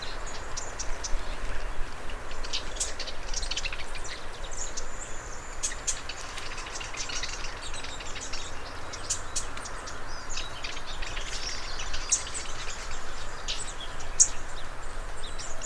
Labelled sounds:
Marsh Wren (Cistothorus palustris)